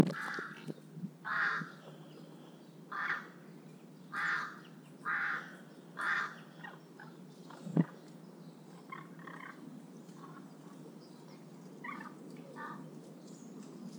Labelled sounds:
Rook (Corvus frugilegus)
- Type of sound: aberrant, call
- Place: Bobingen / Schwettinger -in Bayern, Germany
- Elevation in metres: 516
- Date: 2022-10-18